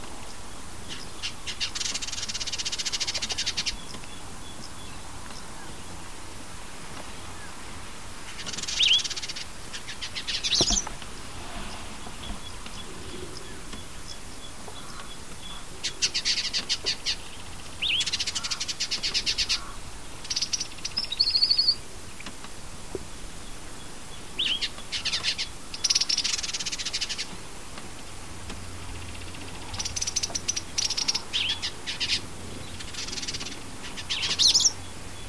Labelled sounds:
Dusky Indigobird (Vidua funerea)
- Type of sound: song
- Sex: male
- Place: Grahamstown, Western District, Eastern Cape, South Africa
- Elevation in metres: 440
- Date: 2015-12-26 09:30
- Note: Male bird seen calling from a small tree on the roadside in the early morning in summer